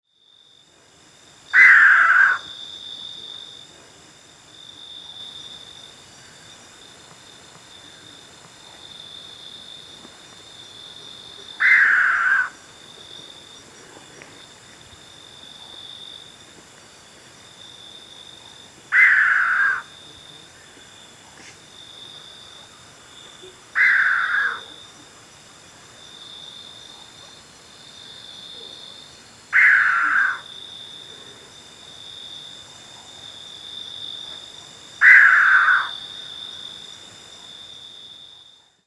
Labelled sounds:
Sri Lanka Frogmouth (Batrachostomus moniliger)
- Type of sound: song
- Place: Top Slip, Indira Gandhi National Park, Coimbatore, Tamil Nadu, India
- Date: 2002-11-26